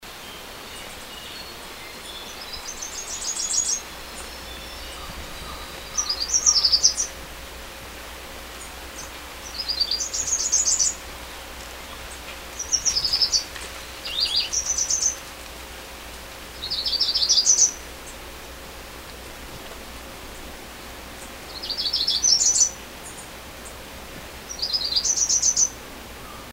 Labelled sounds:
Pink-headed Warbler (Cardellina versicolor)
- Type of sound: song
- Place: Fuentes Georginas, Quetzaltenango, Guatemala
- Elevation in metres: 2300
- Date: 2013-03-05 14:00
- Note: Call playback was used when this pair was heard, male sang shortly after that moving through thick secondary habitat next to the road